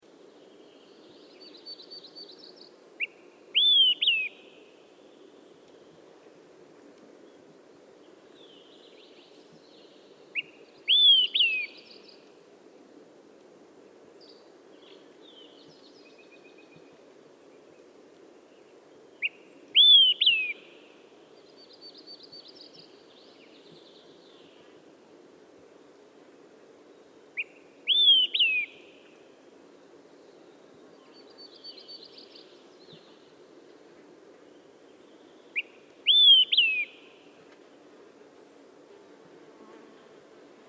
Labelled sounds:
Olive-sided Flycatcher (Contopus cooperi)
- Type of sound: song
- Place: Foresthill Divide Road, Placer County, California, United States
- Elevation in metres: 1800
- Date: 2017-06-26 07:10